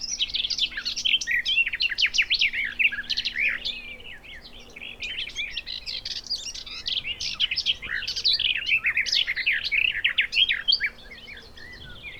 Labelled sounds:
Garden Warbler (Sylvia borin)
- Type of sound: song